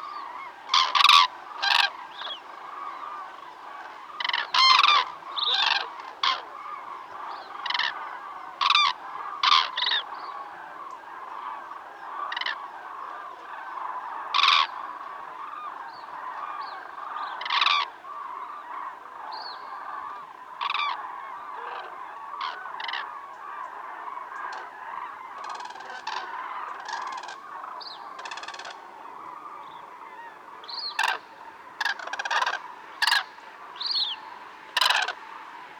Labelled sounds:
Common Crane (Grus grus)
- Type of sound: call